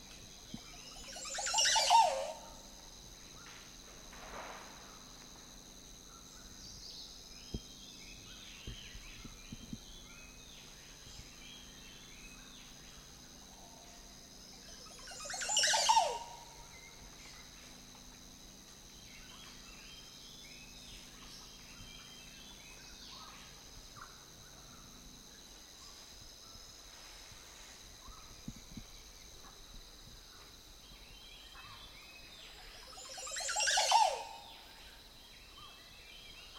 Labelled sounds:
Montezuma Oropendola (Psarocolius montezuma)
- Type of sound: song